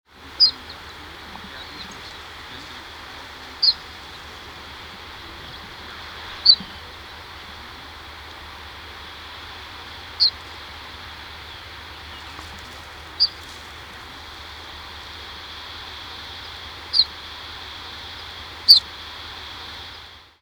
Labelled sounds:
Ortolan Bunting (Emberiza hortulana)
- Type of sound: call
- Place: Abscheron, Azerbaijan
- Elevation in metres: -30
- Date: 2024-04-24 09:21